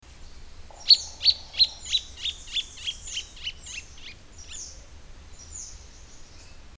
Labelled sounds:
Olivaceous Woodcreeper (Sittasomus griseicapillus)
- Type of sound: call, song
- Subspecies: sylviellus
- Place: Lencois, Remanso Road, Bahia, Brazil
- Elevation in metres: 480
- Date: 2020-08-30 06:00